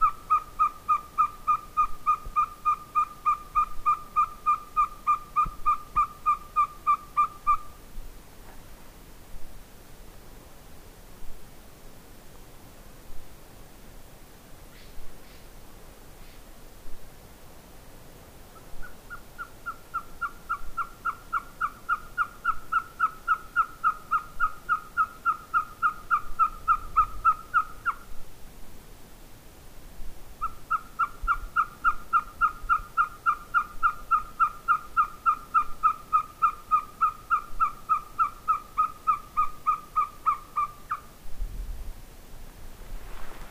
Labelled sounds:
Austral Pygmy Owl (Glaucidium nana)
- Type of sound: song